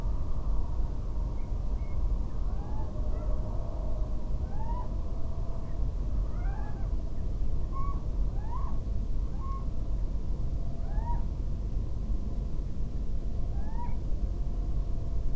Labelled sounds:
Little Owl (Athene noctua)
- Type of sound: call, duet
- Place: Ane, Hardenberg, Overijssel, Netherlands
- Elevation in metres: 10
- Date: 2023-02-26 23:22
- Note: Courtship calls?